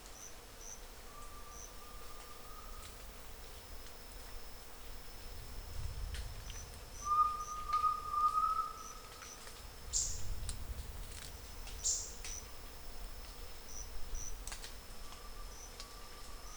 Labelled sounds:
Undulated Tinamou (Crypturellus undulatus)
- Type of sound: song